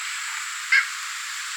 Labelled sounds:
Little Bittern (Ixobrychus minutus)
- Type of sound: call
- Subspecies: minutus
- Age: juvenile
- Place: Zakaki Marsh, Akrotiri Peninsula, Limasol, Cyprus
- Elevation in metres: 10
- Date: 2016-07-27 09:30
- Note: single call of a bird in flight